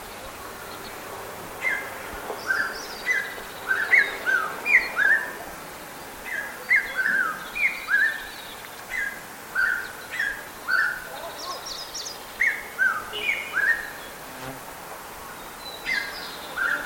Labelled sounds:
Giant Laughingthrush (Ianthocincla maxima)
- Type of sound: call, song
- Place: Bei Zha Forest Reserve, Qinghai, China
- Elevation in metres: 4000
- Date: 2014-07-08 12:30